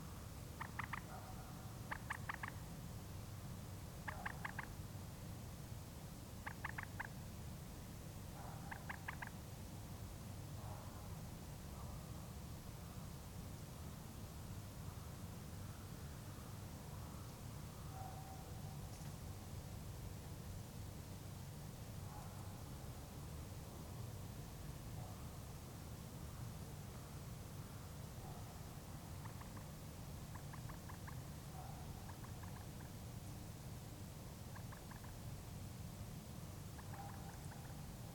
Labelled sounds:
Common Moorhen (Gallinula chloropus)
- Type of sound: nocturnal flight call
- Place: Raizeux, Yvelines, Île-de-France, France
- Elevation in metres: 130
- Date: 2022-04-21 00:30